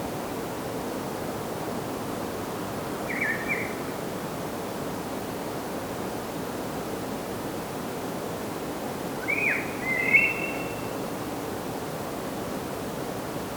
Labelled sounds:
Common Blackbird (Turdus merula)